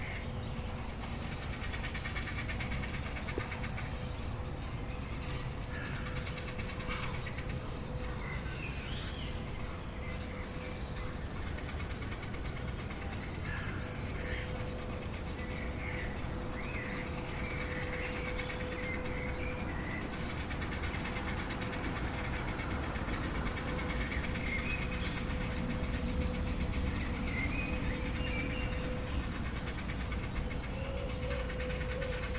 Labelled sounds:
Grey Heron (Ardea cinerea)